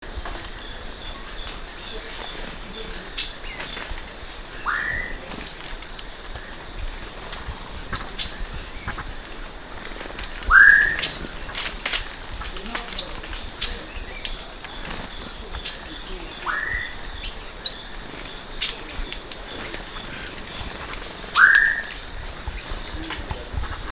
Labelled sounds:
Sira Tanager (Stilpnia phillipsi)
- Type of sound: call
- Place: Cerros del Sira, Peru
- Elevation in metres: 1300
- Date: 2010-07-27 15:35
- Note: Certainty 99% Several individuals seen with a mixed flock, but I did not visually observe T. phillipsi in the act of producing these vocalizations